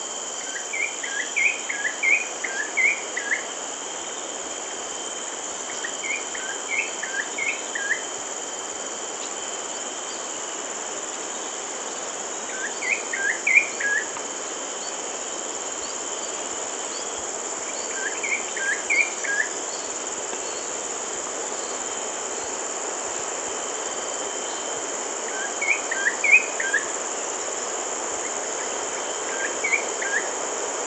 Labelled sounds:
Rufous-tailed Tailorbird (Orthotomus sericeus)
- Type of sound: song
- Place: Ulu Temburong, Temburong, Brunei
- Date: 2021-06-04 07:29